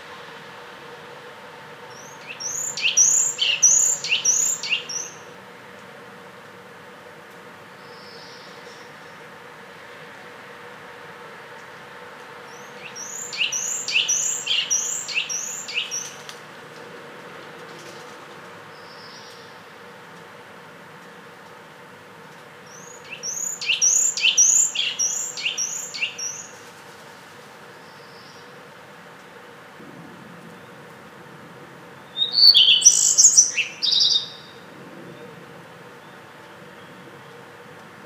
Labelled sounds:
Common Redstart (Phoenicurus phoenicurus)